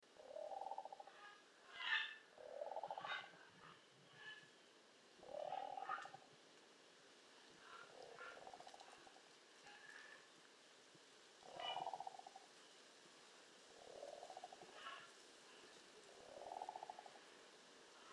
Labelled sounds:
Green Ibis (Mesembrinibis cayennensis)
- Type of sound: call
- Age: adult
- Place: Barba Azul Nature Reserve, Beni, Bolivia
- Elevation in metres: 150
- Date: 2021-11-16 08:35
- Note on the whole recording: quiet, perched growls then call series taking off at the end